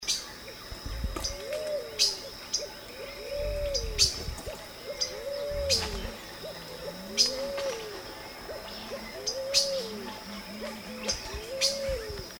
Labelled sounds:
Pale-vented Pigeon (Patagioenas cayennensis)
- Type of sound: song
- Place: Puerto Lopez, Meta, Colombia
- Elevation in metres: 170
- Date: 2013-03-06 09:00